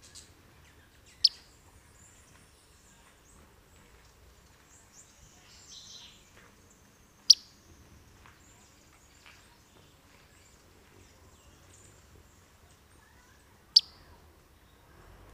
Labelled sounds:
Snowy-throated Kingbird (Tyrannus niveigularis)